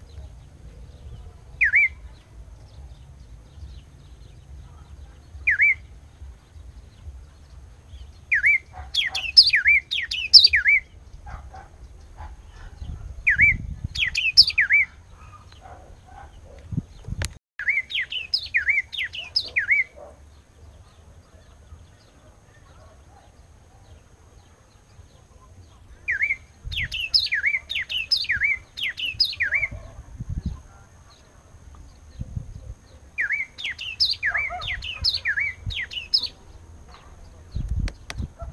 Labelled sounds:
Long-billed Wren (Cantorchilus longirostris)
- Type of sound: song